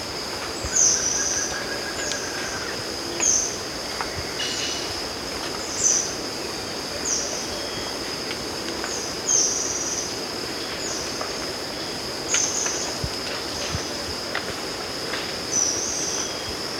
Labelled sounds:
Ornate Stipplethroat (Epinecrophylla ornata)
- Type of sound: song